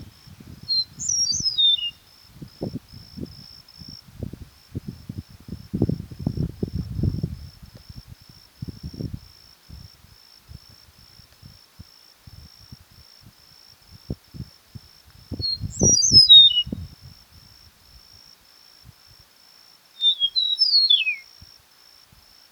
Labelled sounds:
Eastern Meadowlark (Sturnella magna)
- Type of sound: song